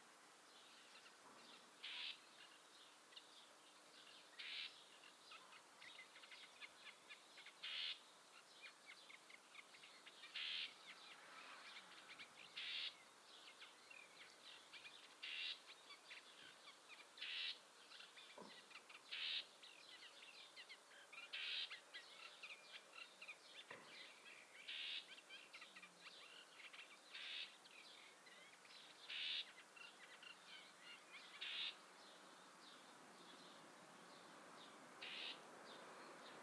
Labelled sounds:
Common Whitethroat (Curruca communis)
- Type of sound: call